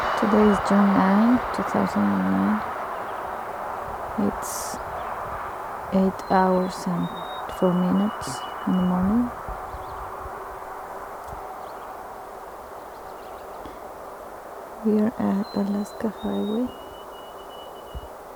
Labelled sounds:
White-throated Sparrow (Zonotrichia albicollis)
- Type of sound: song